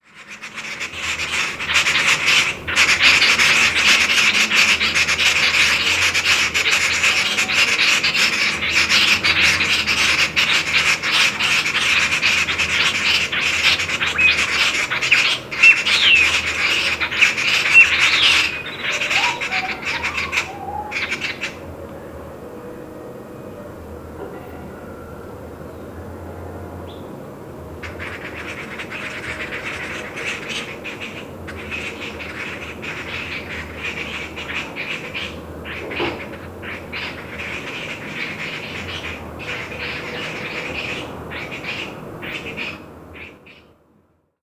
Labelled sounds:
Band-backed Wren (Campylorhynchus zonatus)
- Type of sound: alarm call
- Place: Xalapa Enríquez, Xalapa, Veracruz, Mexico
- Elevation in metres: 1400
- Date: 2015-09-25 18:10
- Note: Grupo de 7 individuos forrajeando juntos en árboles de Haya, cerca a las casas. Llamados emitidos en respuesta a imitación de llamado de alarma